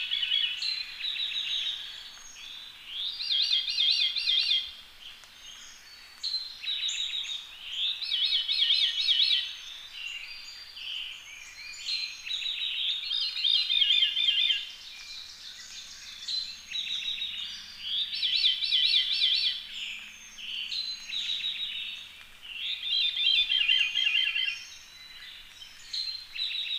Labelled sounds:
Veery (Catharus fuscescens)
- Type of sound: song